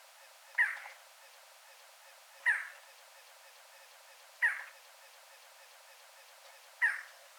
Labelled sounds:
Black-throated Barbet (Tricholaema melanocephala)
- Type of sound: call
- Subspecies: stigmatothorax
- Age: adult
- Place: Tortilis Camp, Amboseli, Kajiado County, Kenya
- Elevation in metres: 1100
- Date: 2015-02-16 14:59
- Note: Bird calling in acacia woodland in dry savannah. Recording extracted from camera video. Amplified and camera noise below 500 kHz removed using Audacity